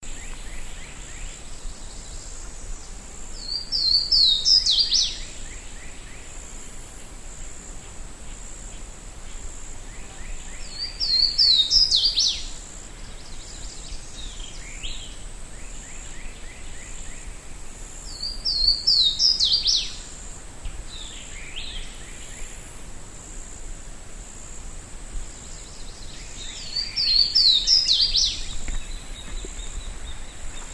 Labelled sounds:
Swainson's Warbler (Limnothlypis swainsonii)
- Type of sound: song
- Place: Steinhatchee Springs Unit SRWMD, Lafayette County, Florida, United States
- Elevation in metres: 10
- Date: 2018-06-19 09:30